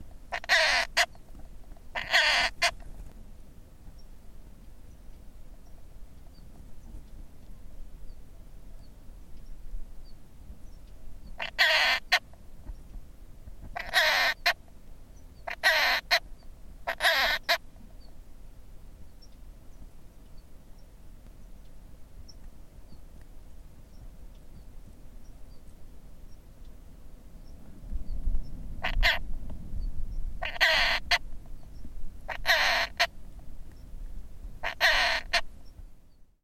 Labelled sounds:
European Storm Petrel (Hydrobates pelagicus)
- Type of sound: call
- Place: High Island, County Galway, Ireland
- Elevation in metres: 40
- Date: 2016-06-01 14:00
- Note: A Storm Petrel, most likely a male, calling from inside the wall of an ancient (and tiny) monastery on the uninhabited High Island, west of County Galway. More details are contained on another recording of the same bird at XC320811 and XC320817. On both the present recording and on XC320817, a faint 'bobbling' sound (like light tapping) can be heard from time to time, especially during calls, or between bursts of calls. The sound is hard to discern; it can (barely) be detected in the non-calling 'silence' at around 0:05 over the next three seconds. The sound may be a result of two birds being present in the wall cavity and indulging in 'bill nuzzling' of some sort? Faintly In the background: parent Wheatears calling to fledged juveniles